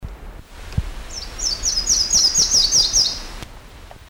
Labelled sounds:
Slate-throated Whitestart (Myioborus miniatus)
- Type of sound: song
- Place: Filo de Cholo (Finca La Rivera), Roncesvalles, Tolima, Colombia
- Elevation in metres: 2800
- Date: 2000-01-08 11:20